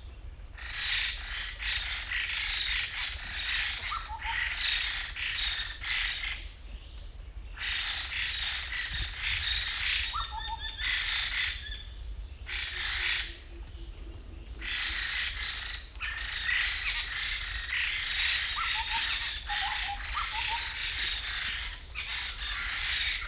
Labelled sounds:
Lesser Necklaced Laughingthrush (Garrulax monileger)
- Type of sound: call